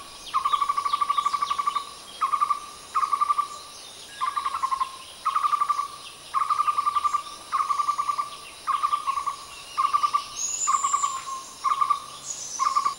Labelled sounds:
Black-browed Barbet (Psilopogon oorti)
- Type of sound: song
- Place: Fraser's Hill, Pahang, Malaysia
- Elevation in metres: 1200
- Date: 2013-09-12 08:30